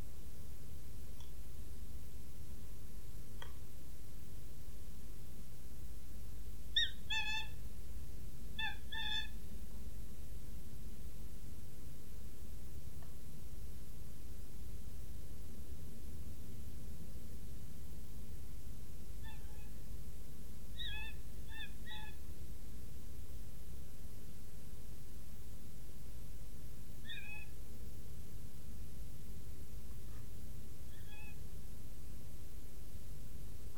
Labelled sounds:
Eurasian Coot (Fulica atra)